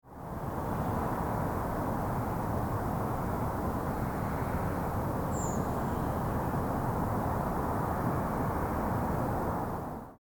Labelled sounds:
Redwing (Turdus iliacus)
- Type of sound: flight call, nocturnal flight call
- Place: Pihlajamäki, Helsinki, Uusimaa, Finland
- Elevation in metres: 40
- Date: 2019-08-25 03:14